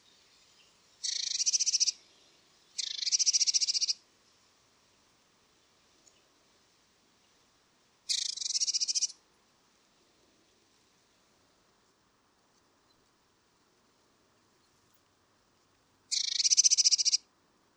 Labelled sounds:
Eurasian Blue Tit (Cyanistes caeruleus)
- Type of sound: call
- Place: Plélan-le-Grand, Ille-et-Vilaine, Bretagne, France
- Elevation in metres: 150
- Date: 2021-02-28 13:43